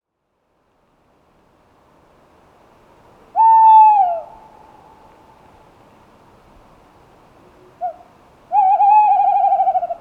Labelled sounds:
Tawny Owl (Strix aluco)
- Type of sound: song
- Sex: male
- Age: adult
- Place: Viborg, Viborg Municipality, Central Denmark Region, Denmark
- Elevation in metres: 40
- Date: 2023-02-04 01:33